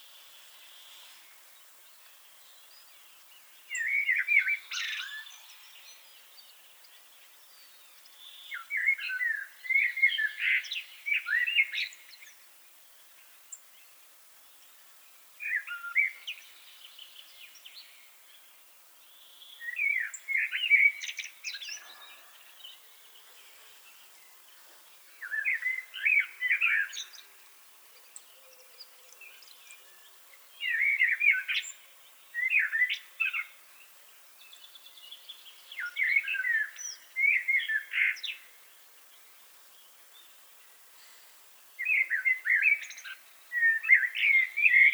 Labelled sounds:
Common Blackbird (Turdus merula)
- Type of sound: song